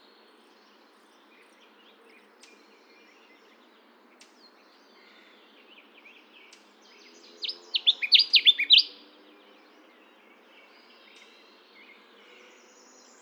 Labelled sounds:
Connecticut Warbler (Oporornis agilis)
- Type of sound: song